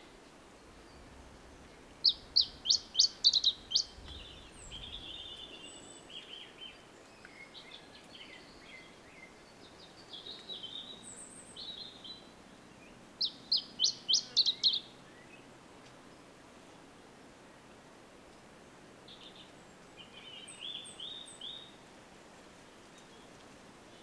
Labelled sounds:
Iberian Chiffchaff (Phylloscopus ibericus)
- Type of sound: song